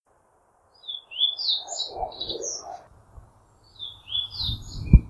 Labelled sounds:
Sooty Fox Sparrow (Passerella unalaschcensis)
- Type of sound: song
- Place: Halsey, Linn County, Oregon, United States
- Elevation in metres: 70
- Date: 2014-10-19 03:00
- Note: Recording modified: Noise removed and interval between songs shortened from approx. 8 seconds on original recording. Habitat: Low bushes flanking path adjacent to heavy riparian deciduous trees. Weather: Mostly sunny, ~75 degrees F. Likely Fox Sparrow (short call)